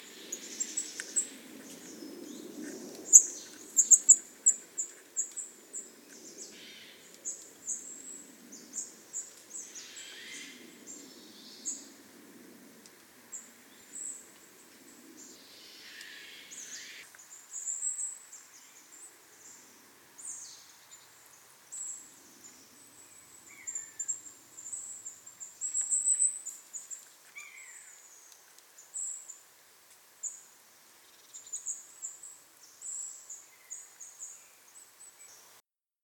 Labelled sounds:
Common Firecrest (Regulus ignicapilla)
- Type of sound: call
- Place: Hermeray, Yvelines, Île-de-France, France
- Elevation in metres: 160
- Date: 2020-01-17 10:30